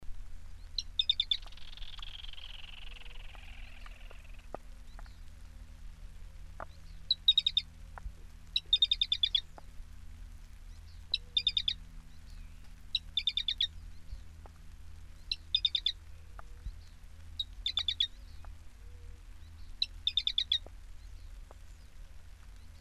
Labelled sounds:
Grey-breasted Crake (Laterallus exilis)
- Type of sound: alarm call, call
- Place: Paso Blanco, Panama
- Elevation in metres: 0
- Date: 2015-08-17 11:30
- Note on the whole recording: Raining. Bird very close